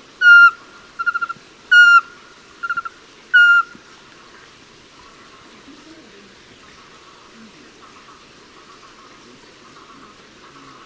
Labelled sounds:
Eurasian Pygmy Owl (Glaucidium passerinum)
- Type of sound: song